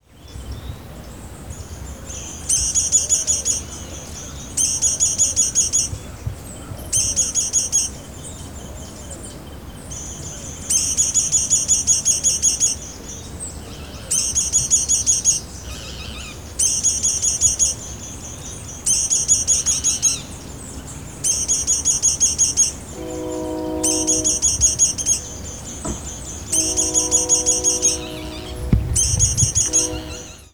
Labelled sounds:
White-throated Hummingbird (Leucochloris albicollis)
- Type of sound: song
- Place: Fazenda Pirahy, Itu, São Paulo, Brazil
- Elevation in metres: 600
- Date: 2019-07-27 06:45